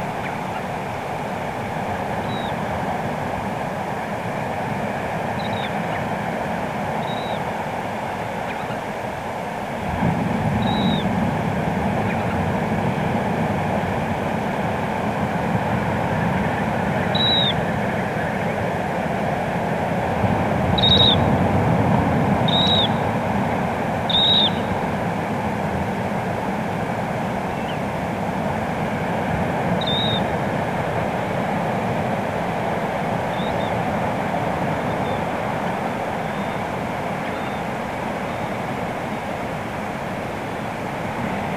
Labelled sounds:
Dunlin (Calidris alpina)
- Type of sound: nocturnal flight call
- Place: Ireland (near Ballyvoge), Cork, County Cork, Ireland
- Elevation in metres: 50
- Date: 2021-08-26 03:00